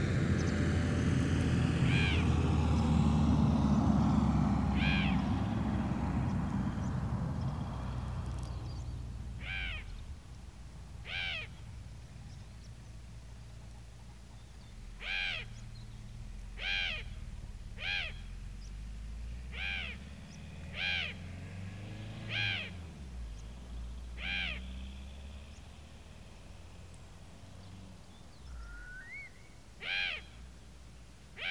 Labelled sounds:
Northern Raven (Corvus corax)
- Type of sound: call